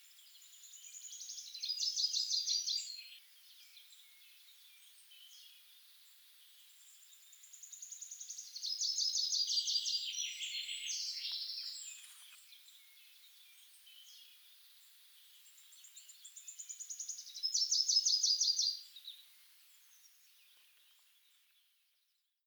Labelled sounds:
Wood Warbler (Phylloscopus sibilatrix)